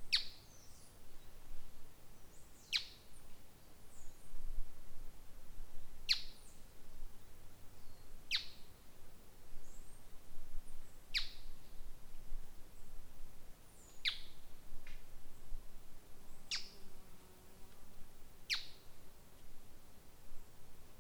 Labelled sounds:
Ash-colored Tapaculo (Myornis senilis)